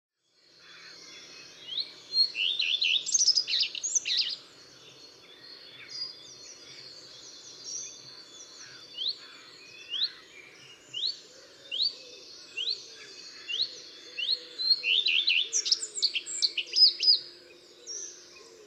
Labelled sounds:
Common Redstart (Phoenicurus phoenicurus)
- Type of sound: call, song
- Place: Zwin, West-Vlaanderen, Belgium
- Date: 2011-04-10